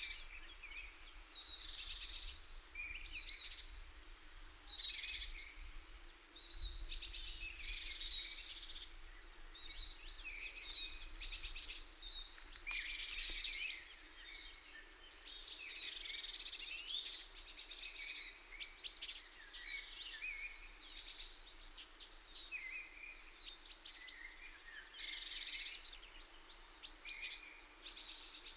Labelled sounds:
Eurasian Nuthatch (Sitta europaea)
- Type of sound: call